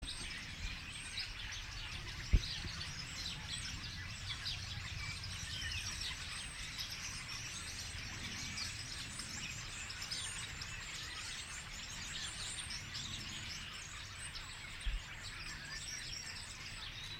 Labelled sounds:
Common Starling (Sturnus vulgaris)
- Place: Eğirdir, Eğirdir, Isparta, Turkey
- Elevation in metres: 900
- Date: 2022-09-03 09:30
- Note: A large group of common starling was feeding on the poplar trees near lakeside